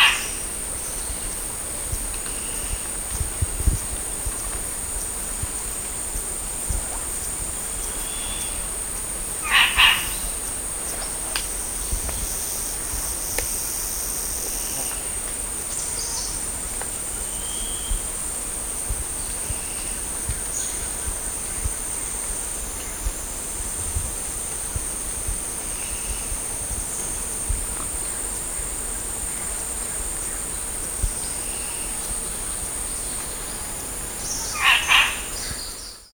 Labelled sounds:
Sulphur-bellied Tyrant-Manakin (Neopelma sulphureiventer)
- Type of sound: song